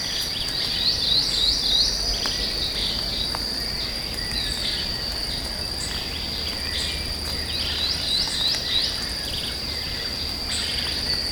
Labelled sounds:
Rufous-crowned Greenlet (Hylophilus poicilotis)
- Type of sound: song
- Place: PP Urugua-i, Misiones, Argentina
- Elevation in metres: 320
- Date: 2018-12-01 08:00